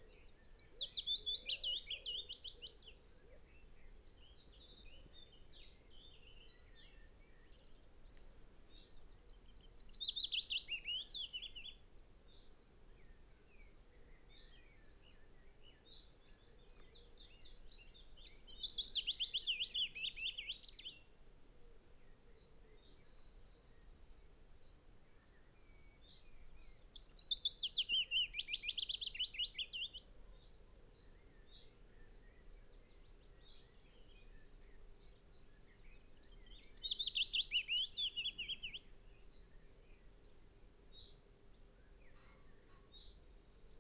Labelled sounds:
Willow Warbler (Phylloscopus trochilus)
- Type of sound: song